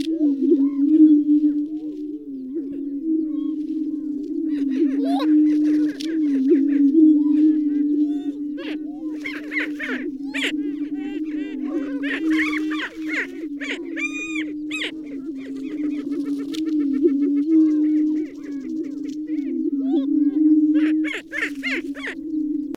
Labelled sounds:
Greater Prairie Chicken (Tympanuchus cupido)
- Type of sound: lekking